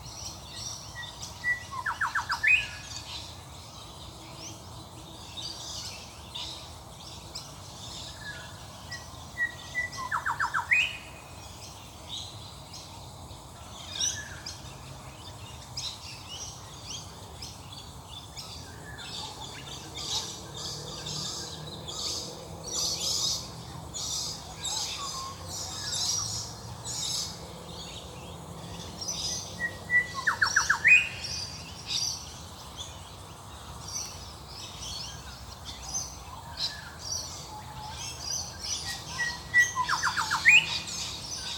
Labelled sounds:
Grey Shrikethrush (Colluricincla harmonica)
- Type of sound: call, song
- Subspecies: harmonica
- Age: adult
- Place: Aspley, Brisbane City, Queensland, Australia
- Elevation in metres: 30
- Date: 2020-11-27 06:47